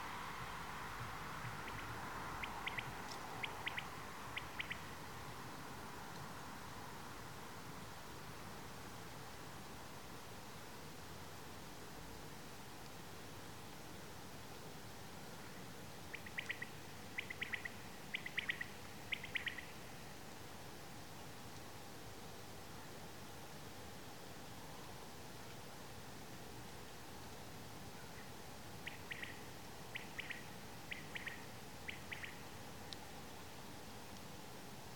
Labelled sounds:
Common Quail (Coturnix coturnix)
- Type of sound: aberrant, nocturnal flight call
- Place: Hachmühlen, Niedersachsen, Germany
- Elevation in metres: 110
- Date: 2021-06-26 02:11